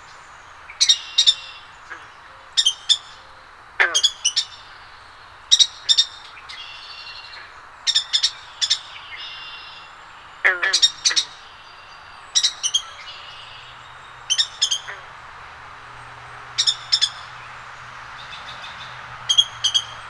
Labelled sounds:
Virginia Rail (Rallus limicola)
- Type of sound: call